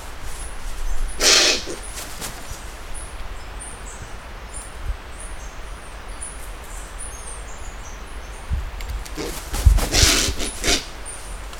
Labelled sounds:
Black Vulture (Coragyps atratus)
- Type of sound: call